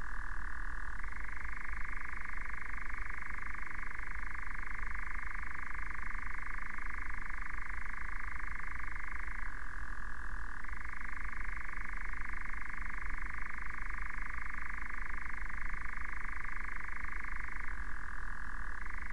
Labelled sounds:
European Nightjar (Caprimulgus europaeus)
- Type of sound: song